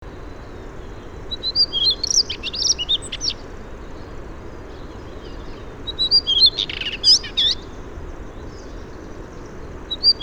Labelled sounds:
Daurian Redstart (Phoenicurus auroreus)
- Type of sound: song
- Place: Irkutsky District, Irkutskaya oblast, Russian Federation
- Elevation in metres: 550
- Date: 2011-05-30 05:00